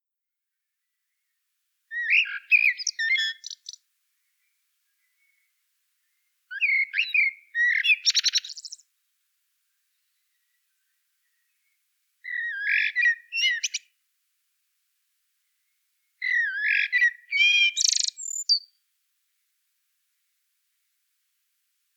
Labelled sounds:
Common Blackbird (Turdus merula)
- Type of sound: song
- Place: Essen-Werden, Ruhrgebiet, Nordrhein-Westfalen, Germany
- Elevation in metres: 110
- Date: 2018-02-17 06:36